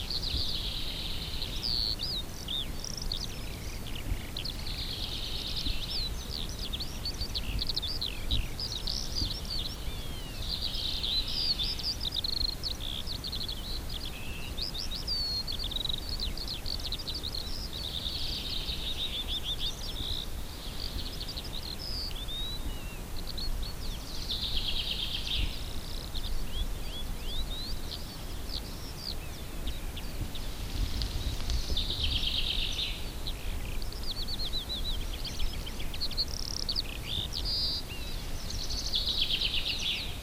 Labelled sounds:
Eurasian Skylark (Alauda arvensis)
- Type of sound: song